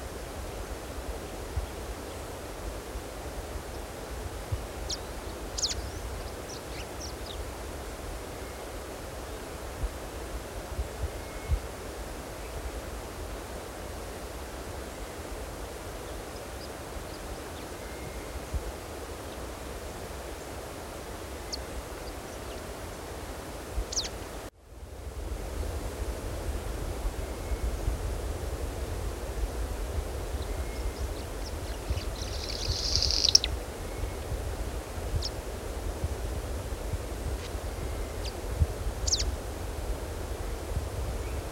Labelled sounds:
Blue-and-white Swallow (Pygochelidon cyanoleuca)
- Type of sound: call